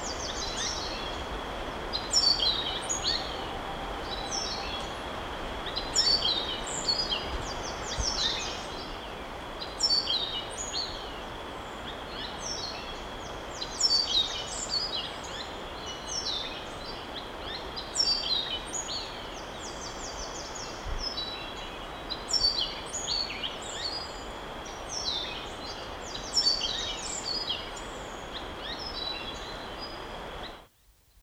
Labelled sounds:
Orange-billed Nightingale-Thrush (Catharus aurantiirostris)
- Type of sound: song